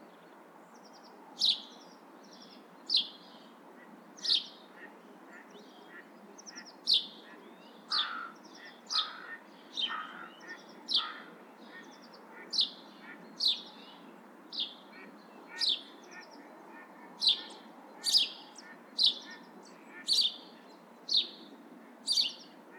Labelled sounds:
House Sparrow (Passer domesticus)
- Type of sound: call